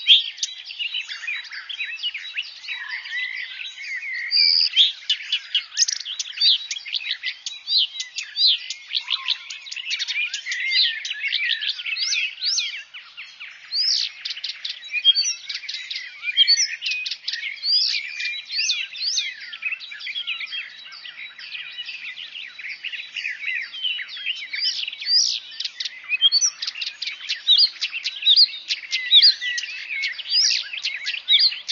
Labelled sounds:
Blyth's Reed Warbler (Acrocephalus dumetorum)